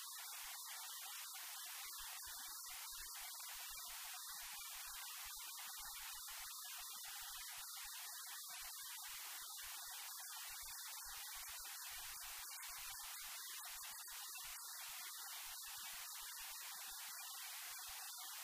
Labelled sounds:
White-backed Stilt (Himantopus melanurus)
- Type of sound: call